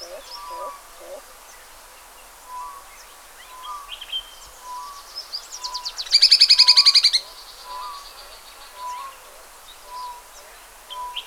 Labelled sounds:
Abyssinian Woodpecker (Dendropicos abyssinicus)
- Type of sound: song